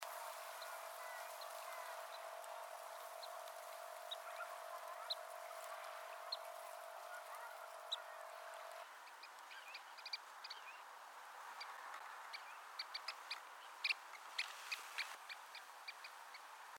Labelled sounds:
Kentish Plover (Charadrius alexandrinus)
- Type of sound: flight call
- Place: Huelva, Andalusia, Spain
- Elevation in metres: 0
- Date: 2023-07-09 08:00